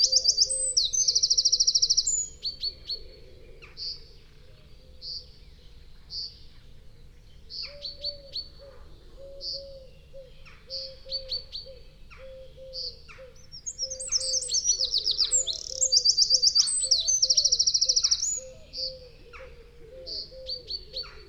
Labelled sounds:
Eurasian Wren (Troglodytes troglodytes)
- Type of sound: song